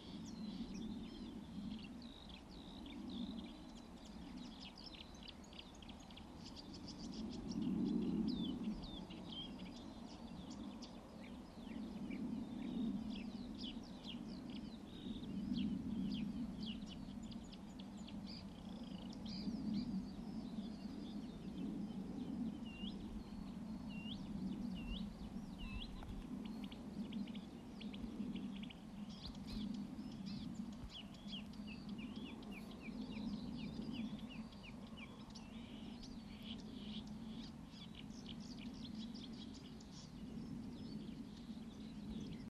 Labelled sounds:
Marsh Warbler (Acrocephalus palustris)
- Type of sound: song